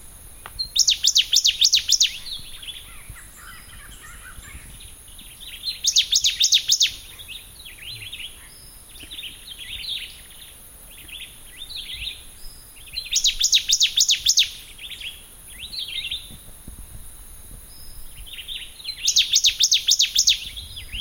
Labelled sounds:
Cinnamon Bracken Warbler (Bradypterus cinnamomeus)
- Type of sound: song
- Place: Nyungwe NP, Rwanda
- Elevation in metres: 2400
- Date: 2014-09-02 08:30